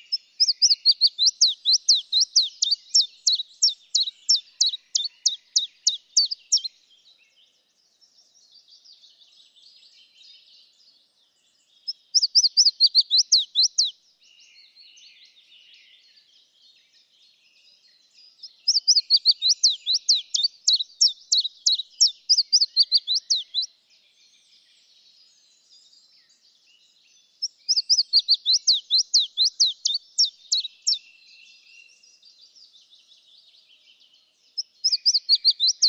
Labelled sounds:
Common Chiffchaff (Phylloscopus collybita)